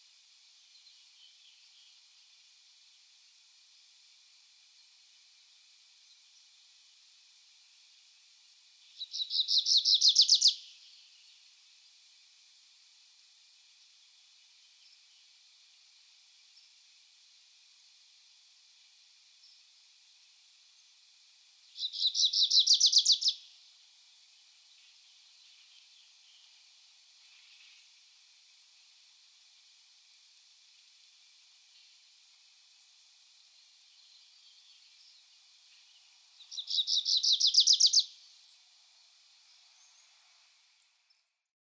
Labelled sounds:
Grace's Warbler (Setophaga graciae)
- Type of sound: song